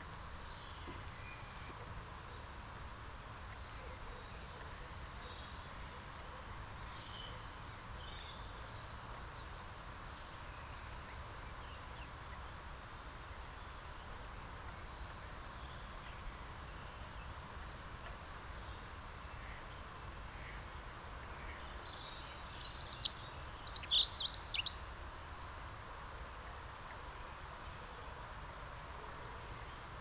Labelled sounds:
Dunnock (Prunella modularis)
- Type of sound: song